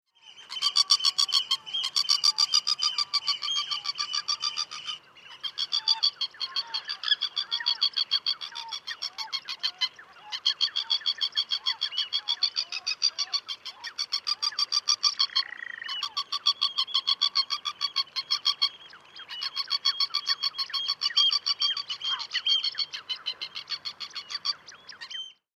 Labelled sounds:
Common Tern (Sterna hirundo)